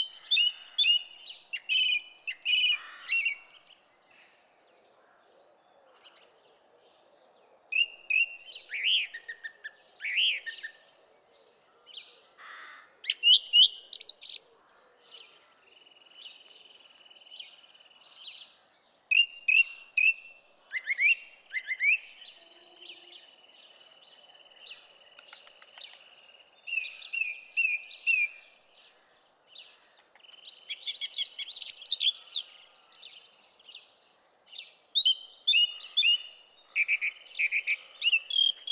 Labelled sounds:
Song Thrush (Turdus philomelos)